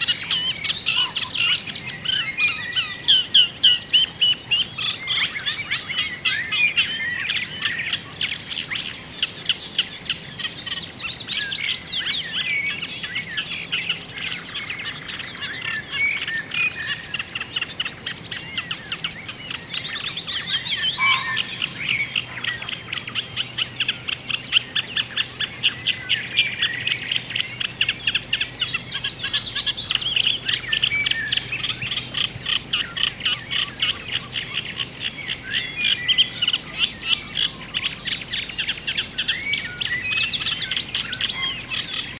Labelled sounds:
Eurasian Reed Warbler (Acrocephalus scirpaceus)
- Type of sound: song